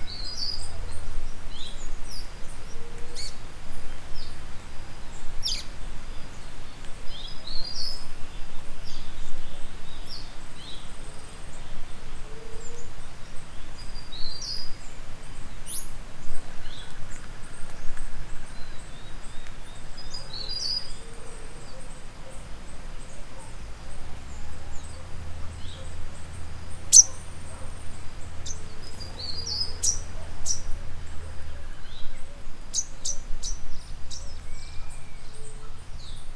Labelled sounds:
Chestnut-capped Warbler (Basileuterus delattrii)